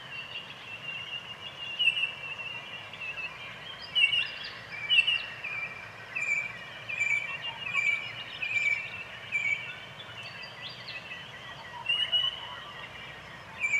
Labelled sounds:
Noisy Miner (Manorina melanocephala)
- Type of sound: dawn song